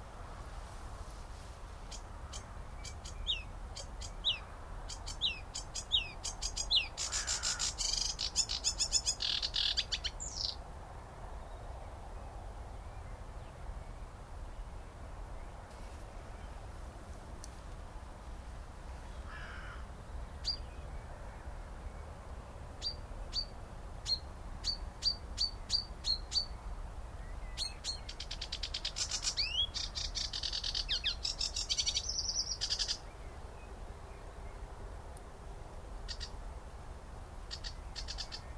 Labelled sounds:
Sedge Warbler (Acrocephalus schoenobaenus)
- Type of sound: Song